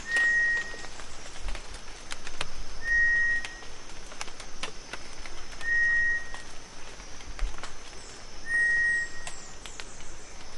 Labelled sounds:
Bartlett's Tinamou (Crypturellus bartletti)
- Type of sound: song